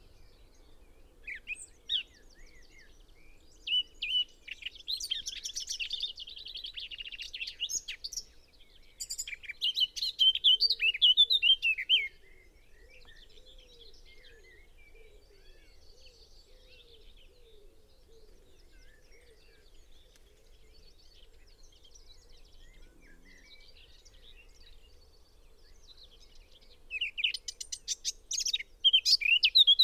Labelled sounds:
Eurasian Blackcap (Sylvia atricapilla)
- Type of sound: song